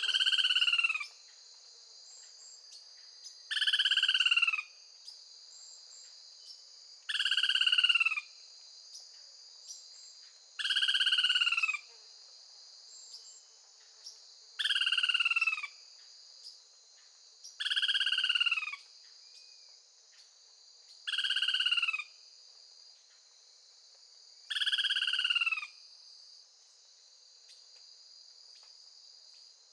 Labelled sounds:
Chestnut-crowned Foliage-gleaner (Automolus rufipileatus)
- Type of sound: call